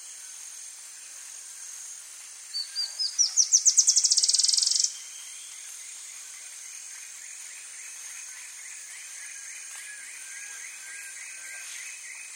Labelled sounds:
Ash-winged Antwren (Euchrepomis spodioptila)
- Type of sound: song